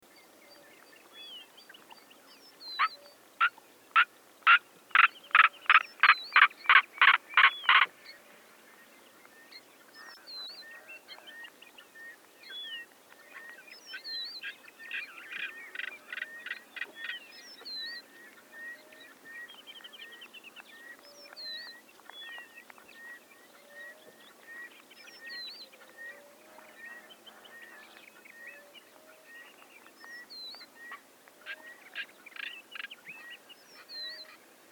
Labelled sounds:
Northern Black Korhaan (Afrotis afraoides)
- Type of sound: song
- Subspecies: afraoides
- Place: Faan Meintjes Nature Reserve (near Klerksdorp), Southern DC, North West, South Africa
- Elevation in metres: 1400
- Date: 2019-10-28 06:02